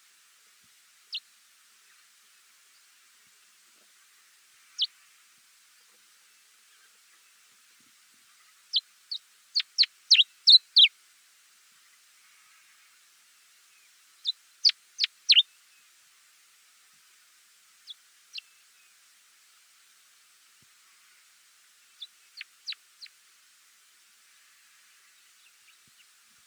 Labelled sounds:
Cape Bunting (Emberiza capensis)